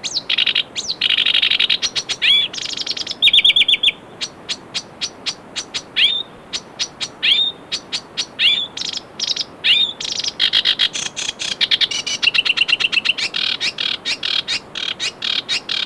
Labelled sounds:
Marsh Warbler (Acrocephalus palustris)
- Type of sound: song